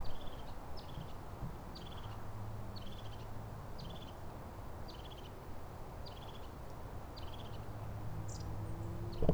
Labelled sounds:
European Crested Tit (Lophophanes cristatus)
- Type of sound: call, song
- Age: adult
- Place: Mata da Machada, Portugal
- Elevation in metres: 10
- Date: 2023-03-17 15:10